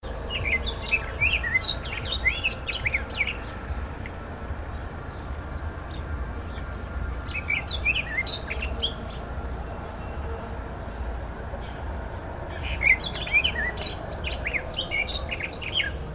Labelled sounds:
Barred Warbler (Curruca nisoria)
- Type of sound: song
- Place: Yahyalı, Yahyalı, Kayseri, Turkey
- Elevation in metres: 1200
- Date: 2019-06-22 17:30